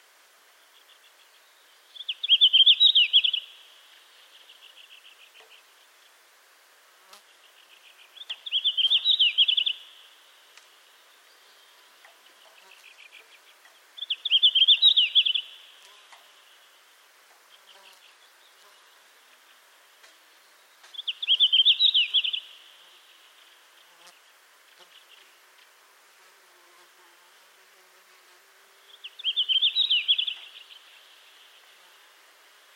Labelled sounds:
Red-flanked Bluetail (Tarsiger cyanurus)
- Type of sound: song
- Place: Karasjok kommune, Finnmark, Norway
- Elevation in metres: 280
- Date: 2007-06-29 13:00